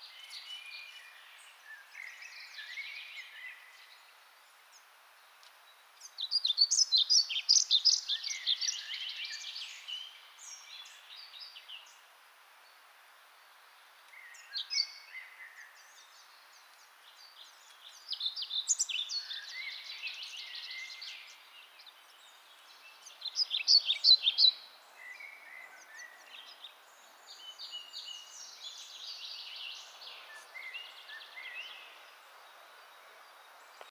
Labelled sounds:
European Pied Flycatcher (Ficedula hypoleuca)
- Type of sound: song